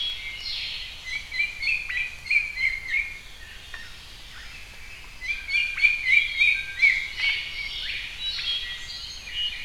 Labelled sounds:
Red-crowned Ant Tanager (Habia rubica)
- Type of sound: call
- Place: Valle Nacional road, Oaxaca, Mexico
- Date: 2003-04-16 08:30
- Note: ID certainty 70%. (Archiv. tape 168 side A track 22 seq. A)